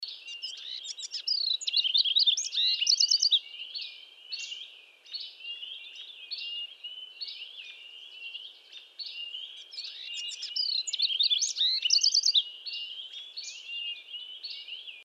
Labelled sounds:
House Wren (Troglodytes aedon)
- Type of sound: song
- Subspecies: cahooni
- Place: Mesa El Campanero, Yécora, Sonora, Mexico
- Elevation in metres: 2100
- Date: 2018-05-17 05:06
- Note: from low in manzanita shrubbery